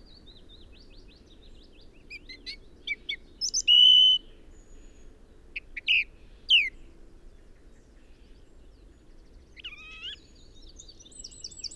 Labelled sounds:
Song Thrush (Turdus philomelos)
- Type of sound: song